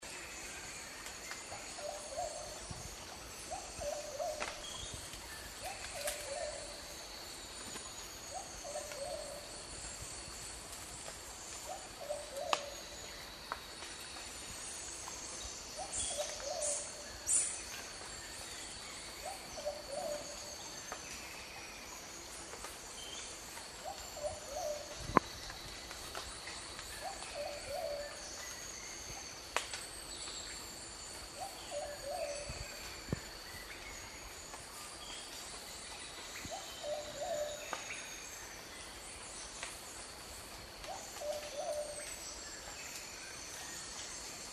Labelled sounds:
Plumbeous Pigeon (Patagioenas plumbea)
- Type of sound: song
- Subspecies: pallescens
- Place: Sector Colibrí, Cordillera del Cóndor (Zamora Chinchipe), Ecuador
- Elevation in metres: 1400
- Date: 2012-11-16 08:00